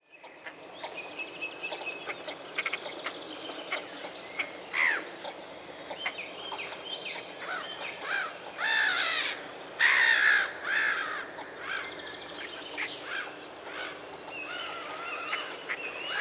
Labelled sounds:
Northern Shoveler (Spatula clypeata)
- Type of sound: call, display, song, wingbeats
- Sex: female, male
- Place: Östersundom, Helsinki, Uusimaa, Finland
- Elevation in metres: 0
- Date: 2021-05-13 08:40
- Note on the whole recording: Display calls of two males and a female, slightly in the background